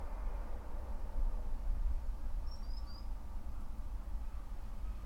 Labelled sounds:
Common Sandpiper (Actitis hypoleucos)
- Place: Great Britain, North Yorkshire, England, United Kingdom
- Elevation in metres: 30
- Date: 2021-08-07 00:00